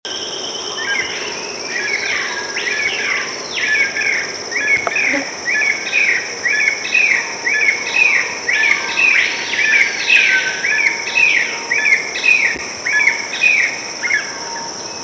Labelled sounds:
Black Nunbird (Monasa atra)
- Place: Saracá-Taquera National Forest, Porto Trombetas, PA, Brazil
- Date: 2008-06-12